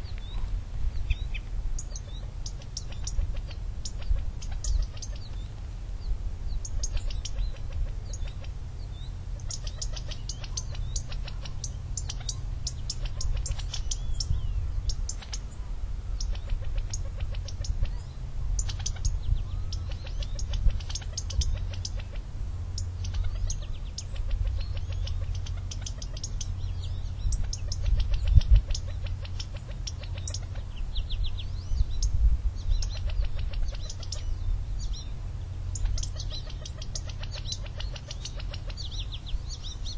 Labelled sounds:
California Quail (Callipepla californica)
- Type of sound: call